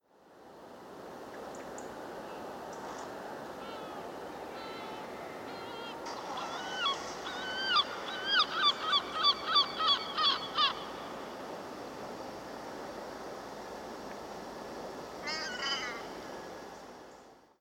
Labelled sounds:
Yellow-legged Gull (Larus michahellis)
- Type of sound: nocturnal flight call
- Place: Tarnos, Landes, Nouvelle-Aquitaine, France
- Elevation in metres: 40
- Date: 2020-08-03 06:26
- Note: Filters used : high pass filter : 1000 kHz - 12 dB, amplify : 10dB, fade in, fade out